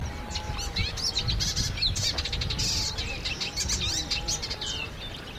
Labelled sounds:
Western Olivaceous Warbler (Iduna opaca)
- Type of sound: song
- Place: Oued Massa, Atlantic coast, Morocco
- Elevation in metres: 20
- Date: 2017-04-10 09:00